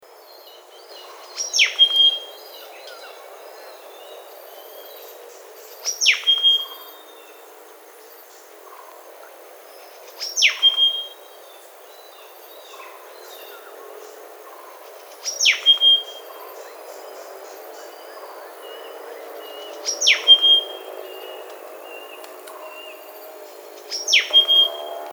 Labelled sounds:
White-bellied Thicket Fantail (Rhipidura leucothorax)
- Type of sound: call
- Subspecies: leucothorax
- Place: Papau Barat, nr Lake Sentani, Jayapura, Indonesia
- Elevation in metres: 160
- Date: 2013-07-19 08:40